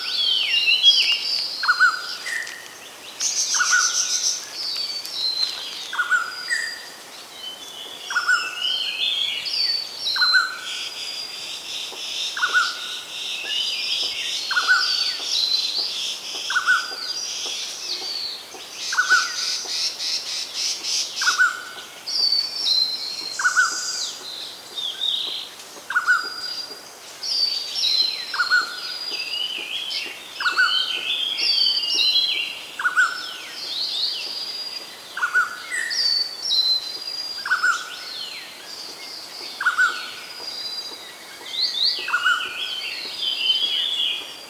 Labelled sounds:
Black-necklaced Scimitar Babbler (Erythrogenys erythrocnemis)
- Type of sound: duet, song
- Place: 溪頭自然教育園區賞鳥步道, Nantou County, Taiwan
- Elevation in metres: 1200
- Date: 1983-03-30 09:15
- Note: Two birds duetting, in old broadleaf forest on steep slope above the village